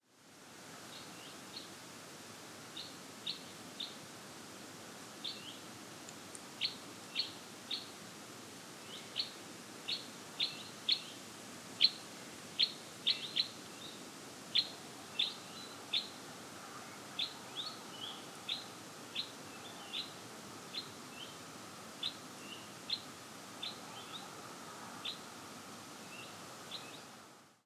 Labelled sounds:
Red Crossbill (Loxia curvirostra)
- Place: Sönnerstgrundet, Umeå, Västerbottens län, Sweden
- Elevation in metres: 0
- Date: 2022-09-03 09:00